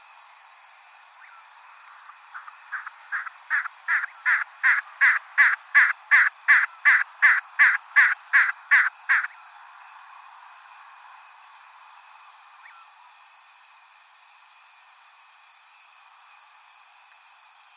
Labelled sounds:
Giant Snipe (Gallinago undulata)
- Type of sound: song
- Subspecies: gigantea
- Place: 'Snipe Spot', Cachoeiras de Macacu, RJ, Brazil
- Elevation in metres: 30
- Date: 2015-10-11 18:15